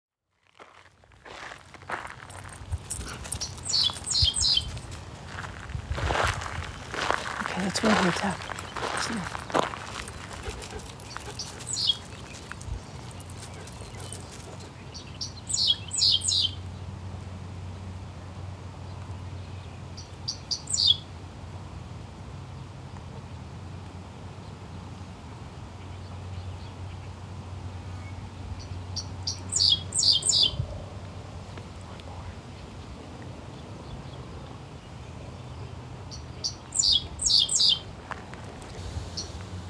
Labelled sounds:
Dickcissel (Spiza americana)
- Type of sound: call, song
- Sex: male
- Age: adult
- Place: Pella Crossing, Boulder Cty, Colorado, United States
- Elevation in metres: 1500
- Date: 2022-07-07 16:08
- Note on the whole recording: Two birds in recording, a singing male and a possible female making the call notes